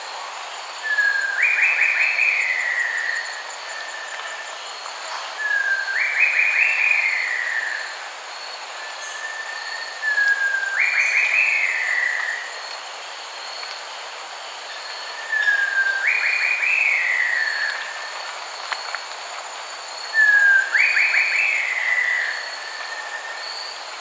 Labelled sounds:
Large Wren-Babbler (Turdinus macrodactylus)
- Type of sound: song
- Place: Taman Negara, Pahang, Malaysia
- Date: 2019-04-24 10:08
- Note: From the same flock as the two previous individuals recorded by me on the same day (28 min earlier, 1 hour 3min earlier). Not sure if it involves the same individual